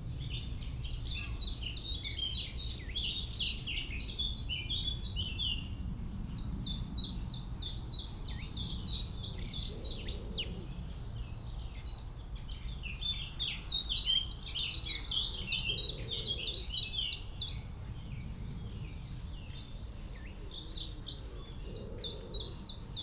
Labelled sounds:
Common Chiffchaff (Phylloscopus collybita)
- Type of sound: song